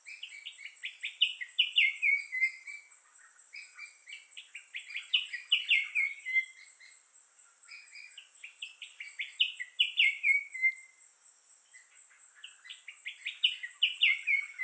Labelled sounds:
Puvel's Illadopsis (Illadopsis puveli)
- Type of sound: song